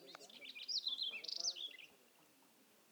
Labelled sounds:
House Wren (Troglodytes aedon)
- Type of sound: call
- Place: Kosñipata, Provincia de Paucartambo, Cuzco, Peru
- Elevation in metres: 2500
- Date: 2017-10-23 10:00